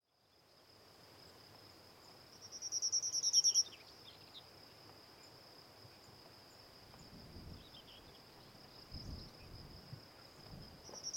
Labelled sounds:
Yellowhammer (Emberiza citrinella)
- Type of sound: song
- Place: Salto, Montalegre, Vila Real, Portugal
- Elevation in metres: 900
- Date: 2021-05-25 11:00